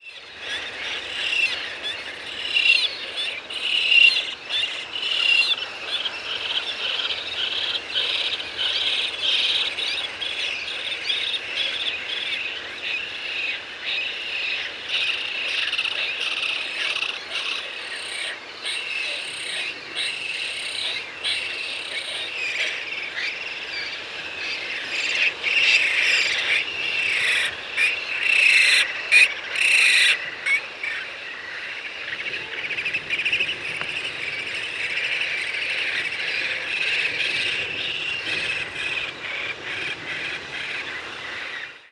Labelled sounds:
Cassin's Auklet (Ptychoramphus aleuticus)
- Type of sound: song
- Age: adult
- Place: Southeast Farallon Island, San Francisco County, California, United States
- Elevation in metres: 30
- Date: 2023-11-02 21:30
- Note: Calls from Cassin's Auklet, several in the recording amongst hundreds on the Southeast Farallon Island tonight. Conditions were a bit breezy, with dense fog and no moon. Recorded with my parabolic mic